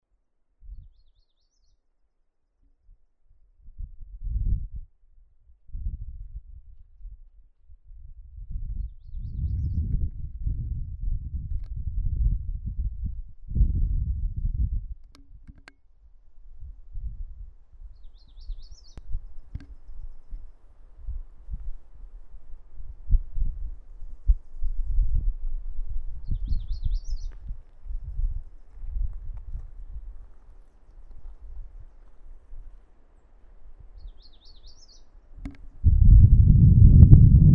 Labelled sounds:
Magnolia Warbler (Setophaga magnolia)
- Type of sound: song
- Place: Division No. 10, Subd. B, Division No. 10, Newfoundland and Labrador, Canada
- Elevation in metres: 20
- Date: 2015-06-29 10:00